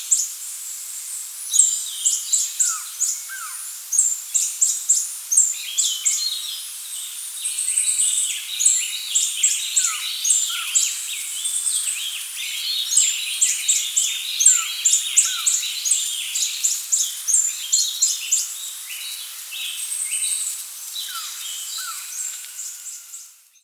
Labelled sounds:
Azure-crowned Hummingbird (Saucerottia cyanocephala)
- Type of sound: song